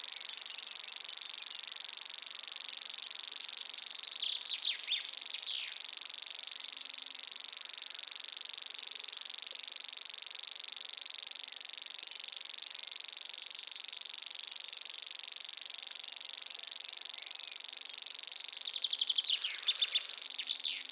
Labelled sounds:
Common Grasshopper Warbler (Locustella naevia)
- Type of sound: song